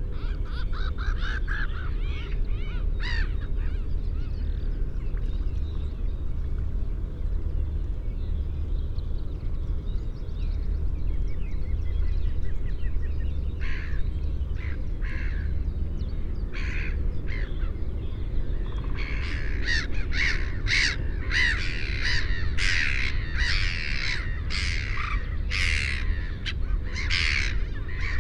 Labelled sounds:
Black-headed Gull (Chroicocephalus ridibundus)